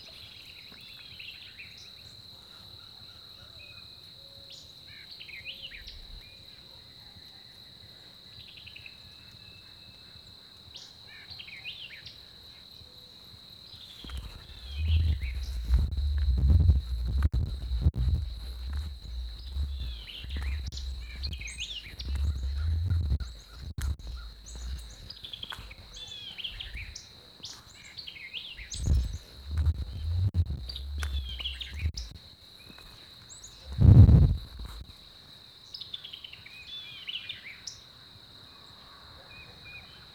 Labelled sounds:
White-eyed Vireo (Vireo griseus)
- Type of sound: call
- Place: 3 (near Sarepta), Webster Parish, Louisiana. Cullen quad, United States
- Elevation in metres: 60
- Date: 2013-07-04 07:19
- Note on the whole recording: Possible mimicry of WBNU, ACFL in WEVI calls. See :04 and other examples throughout. Two birds close and calling. One of the bird was observed giving these sounds. ? is whether involving mimicry. YBCH "chewb" and others nearby. WEWA also there- prob chip at 0:11